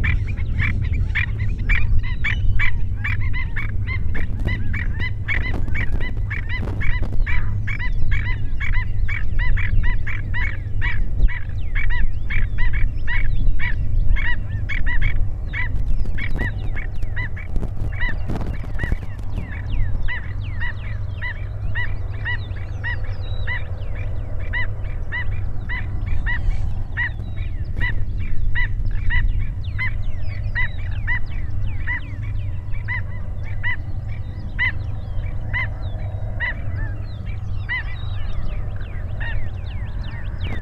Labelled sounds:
Black-necked Stilt (Himantopus mexicanus)
- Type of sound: flight call